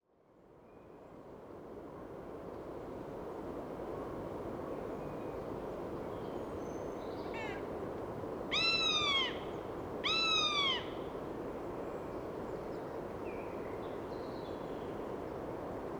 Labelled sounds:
Northern Goshawk (Accipiter gentilis)
- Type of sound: call
- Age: adult
- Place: Sweden
- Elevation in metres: 15
- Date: 2023-04-30 10:30
- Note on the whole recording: Adult on breeding territory